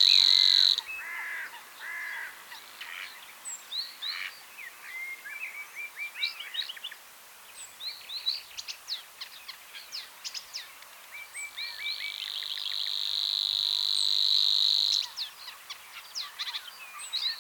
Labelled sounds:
Savi's Warbler (Locustella luscinioides)
- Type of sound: song